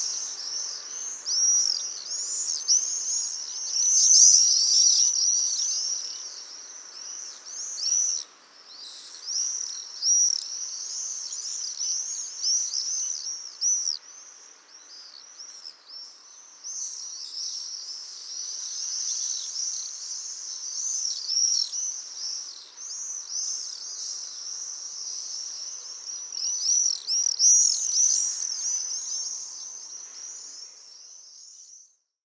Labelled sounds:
Common Swift (Apus apus)
- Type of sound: flight call